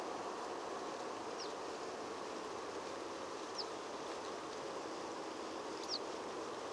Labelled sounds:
Western Yellow Wagtail (Motacilla flava)
- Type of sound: flight call, quite raspy call
- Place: Aerodrome of Toussus-le-Noble (near Toussus-le-Noble), Yvelines, Île-de-France, France
- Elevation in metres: 150
- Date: 2020-09-18 08:00